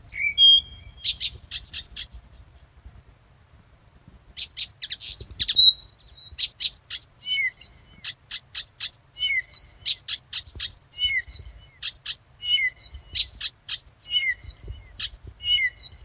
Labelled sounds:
Blyth's Reed Warbler (Acrocephalus dumetorum)